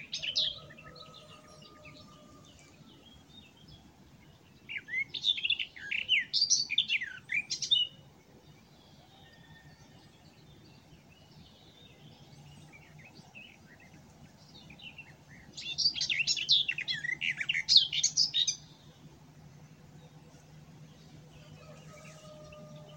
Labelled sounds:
Garden Warbler (Sylvia borin)
- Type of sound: song